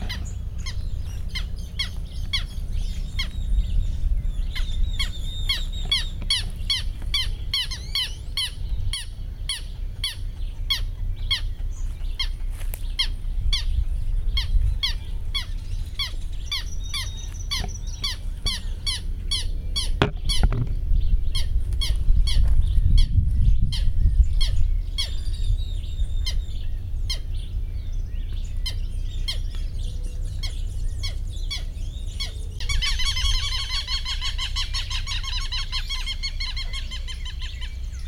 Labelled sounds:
Southern Lapwing (Vanellus chilensis)
- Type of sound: call
- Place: Gamboa, Colon province, Panama
- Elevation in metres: 60
- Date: 2017-03-25 06:20
- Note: Five lapwings on the shore of the Chagres River, alerted by my close presence. Edited to delete minutes with no calling. They flushed at 0:32